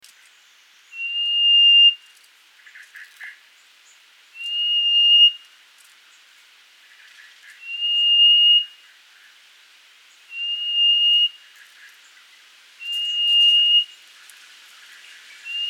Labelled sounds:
Winifred's Warbler (Scepomycter winifredae)
- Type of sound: call
- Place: Uluguru Mts, nr Bunduki, Morogoro Region, Tanzania
- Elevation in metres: 1450
- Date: 2017-10-14 09:38